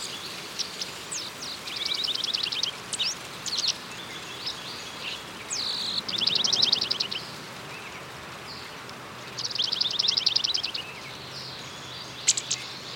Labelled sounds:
Dark-eyed Junco (Junco hyemalis)